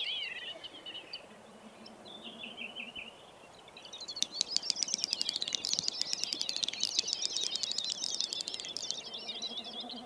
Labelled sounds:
Great Snipe (Gallinago media)
- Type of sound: lekking display mail